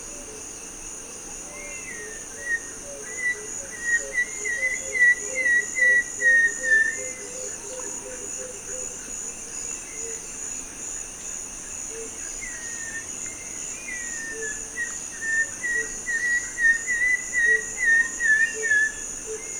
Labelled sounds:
Kemp's Longbill (Macrosphenus kempi)
- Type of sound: call, song
- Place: Atewa Forest, Ghana
- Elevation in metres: 800
- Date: 2018-02-15 10:30